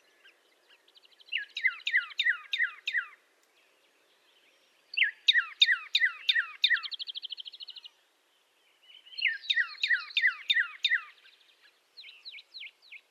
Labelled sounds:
Pyrrhuloxia (Cardinalis sinuatus)
- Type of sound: song